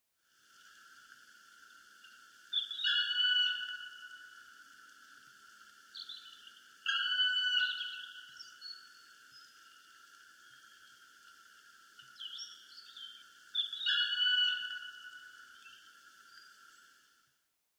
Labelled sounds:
Black Woodpecker (Dryocopus martius)
- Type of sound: call
- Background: (Achtergrond: Roodborst)
- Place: Hoge Venen, Liége, Belgium
- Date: 2008-04-12 18:10